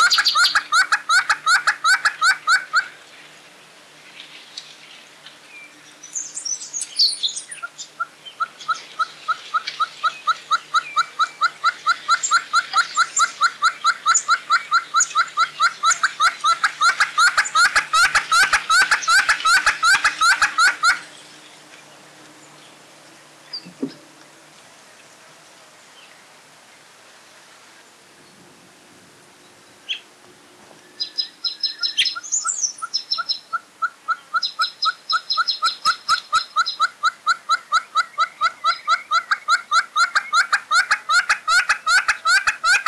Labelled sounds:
Western Red-billed Hornbill (Tockus kempi)
- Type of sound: song